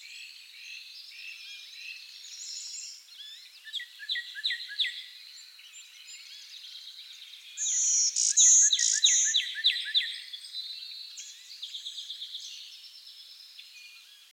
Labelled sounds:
Blue-winged Warbler (Vermivora cyanoptera)